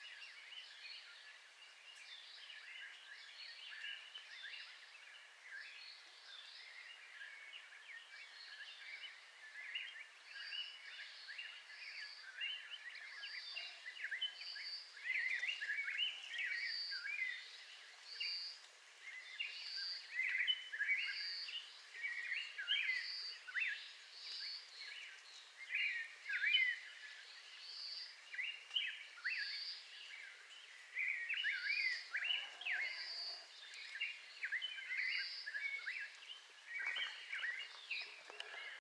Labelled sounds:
Rufous-backed Thrush (Turdus rufopalliatus)
- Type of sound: song